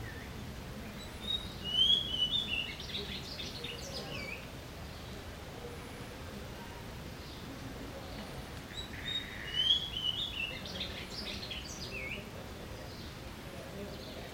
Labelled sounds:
Blue-black Grosbeak (Cyanoloxia cyanoides)
- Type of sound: song
- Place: Reserva del Merendón, Sendero de la Coca Cola. San Pedro Sula, Cortés, Honduras
- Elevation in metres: 360
- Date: 2014-06-22 10:00